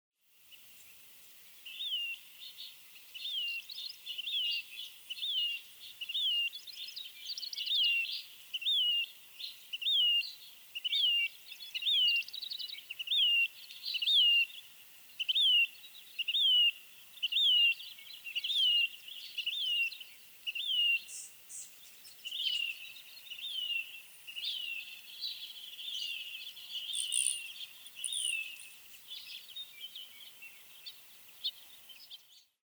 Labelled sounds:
Say's Phoebe (Sayornis saya)
- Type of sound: song
- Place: Tijuana Slough NWR, Imperial Beach, San Diego County, California, United States
- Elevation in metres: 0
- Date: 2012-03-23 11:01